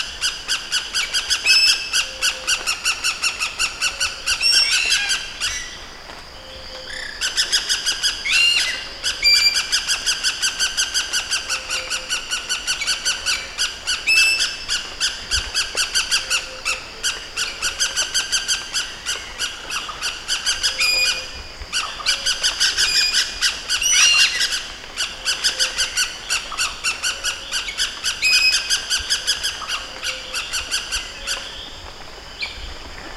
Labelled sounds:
Pearly Parakeet (Pyrrhura lepida)